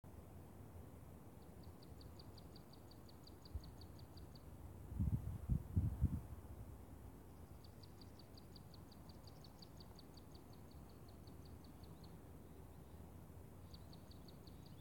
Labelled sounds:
Karoo Prinia (Prinia maculosa)
- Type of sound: call, song
- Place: Cavalli Wine and Stud Farm, Western Cape, South Africa
- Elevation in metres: 130
- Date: 2016-02-18 09:00
- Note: Bird was heard in Somerset West on 18 Feb 2016